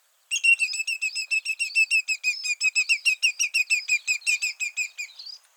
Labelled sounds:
Greater Yellowlegs (Tringa melanoleuca)
- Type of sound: alarm call, call, flight call
- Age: adult
- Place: Privanzas Los Mochis Ahome, Sinaloa, Mexico
- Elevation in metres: 10
- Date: 2020-03-01 08:30